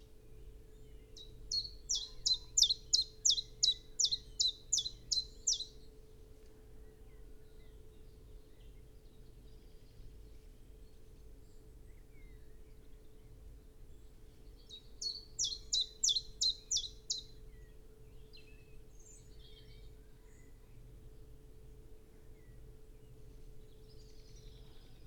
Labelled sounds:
Common Chiffchaff (Phylloscopus collybita)
- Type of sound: song